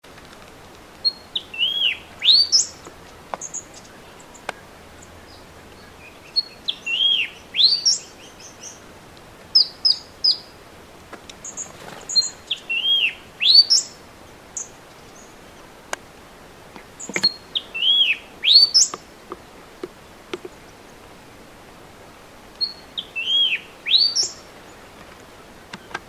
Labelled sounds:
Eastern Bristlebird (Dasyornis brachypterus)
- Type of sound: song
- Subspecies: monoides
- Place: Barren Grounds, The Council of the Municipality of Kiama, New South Wales, Australia
- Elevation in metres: 650
- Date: 2015-01-31 07:30
- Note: A bird singing close-by from thick undergrowth